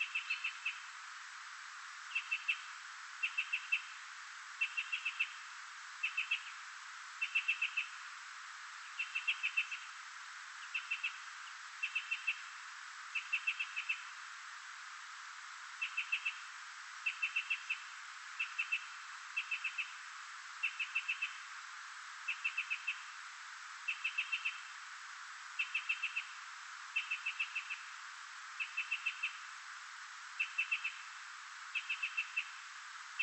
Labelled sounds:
Red Crossbill (Loxia curvirostra)
- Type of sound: call